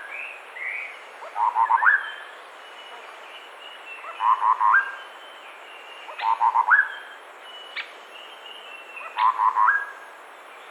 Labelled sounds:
White-browed Scimitar Babbler (Pomatorhinus schisticeps)